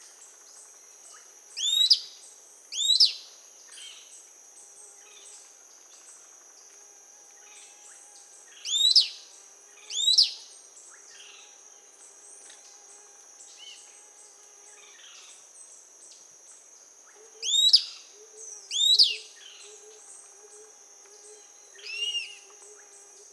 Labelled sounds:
Zimmer's Flatbill (Tolmomyias assimilis)
- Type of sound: call
- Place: Nuevo Mundo, Resguardo Indígena Jardín de la Sierra, Orito, Putumayo, Colombia
- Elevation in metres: 1200
- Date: 2019-01-03 16:30